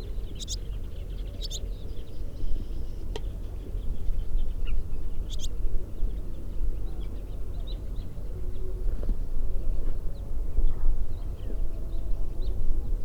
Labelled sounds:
Ethiopian Swallow (Hirundo aethiopica)